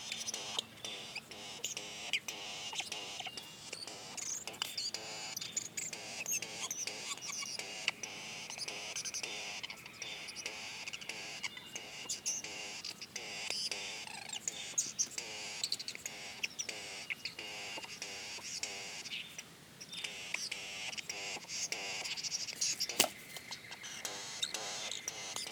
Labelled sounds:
Regent Bowerbird (Sericulus chrysocephalus)